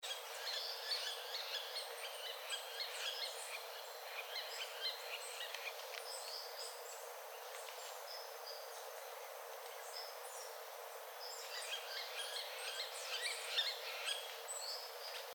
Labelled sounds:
Yellow-fronted Woodpecker (Melanerpes flavifrons)
- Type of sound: song
- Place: Reserva Biológica do Tinguá, Nova Iguaçu, RJ, Brazil
- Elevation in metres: 750
- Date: 2018-03-03 10:30
- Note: Perched in the canopy. Humid forest